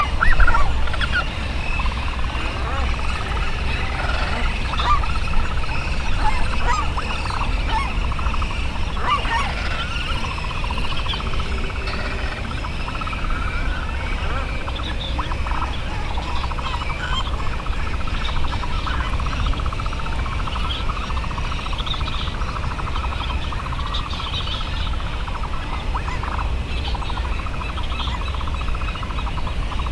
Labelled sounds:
Ashy Storm Petrel (Hydrobates homochroa)
- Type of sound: call
- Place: Southeast Farallon Island, United States
- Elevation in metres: 20
- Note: Automated SM2 Recording